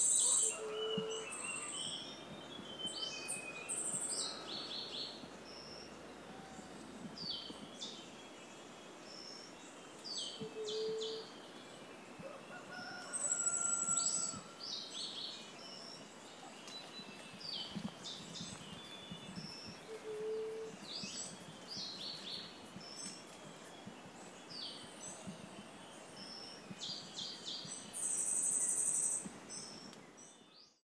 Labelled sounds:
Yellow-faced Grassquit (Tiaris olivaceus)
- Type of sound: song